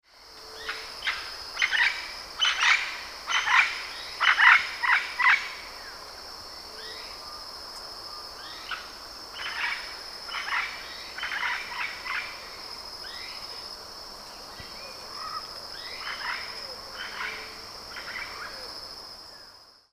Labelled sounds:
Orange-winged Amazon (Amazona amazonica)
- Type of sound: flight call
- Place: Goiatuba, Goiás, Brazil
- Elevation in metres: 420
- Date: 2015-06-08 18:30